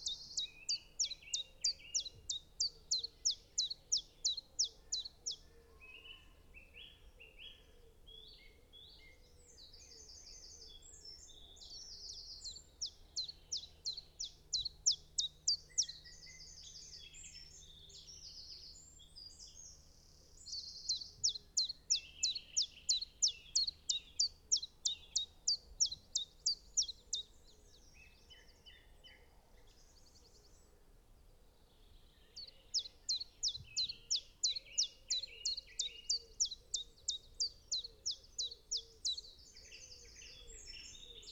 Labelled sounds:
Common Chiffchaff (Phylloscopus collybita)
- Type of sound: song